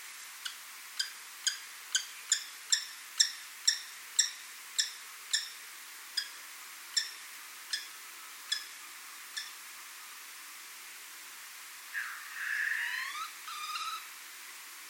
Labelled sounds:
Common Kestrel (Falco tinnunculus)
- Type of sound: call
- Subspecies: tinnunculus
- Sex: female, male
- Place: Straumsbukta, Norway
- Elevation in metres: 20
- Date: 2014-05-08 04:30
- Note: H4n DIY-microphone Parabola